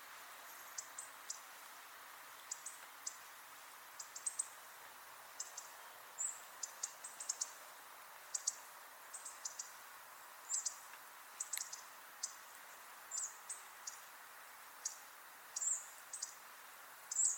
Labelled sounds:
Hawfinch (Coccothraustes coccothraustes)